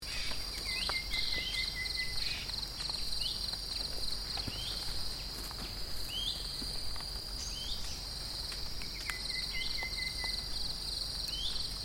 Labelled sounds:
Buff-chested Babbler (Cyanoderma ambiguum)
- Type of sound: song
- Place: Protection forest, first point count on forest edge, Laos university demostration forest, Vientiane Prefecture, Laos
- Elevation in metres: 240
- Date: 2018-11-08 06:30
- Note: same male as XC464776. But 8 minutes later